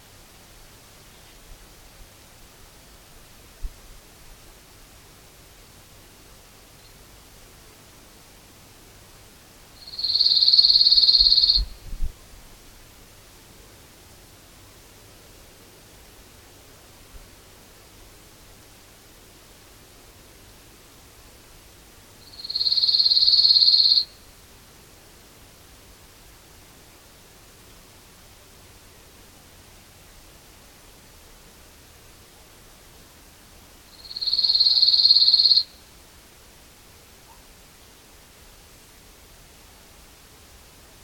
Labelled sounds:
Cirl Bunting (Emberiza cirlus)
- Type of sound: song